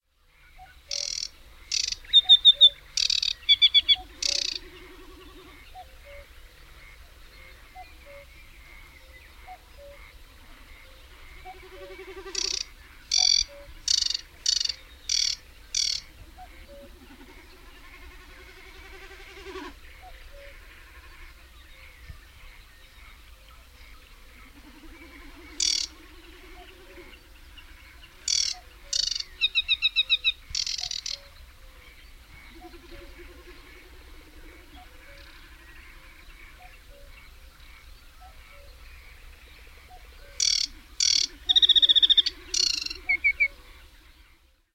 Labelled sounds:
Aquatic Warbler (Acrocephalus paludicola)
- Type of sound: song
- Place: Biebrza Marshes, Dluga Luka, Poland
- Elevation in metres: 100
- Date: 2011-05-24 07:00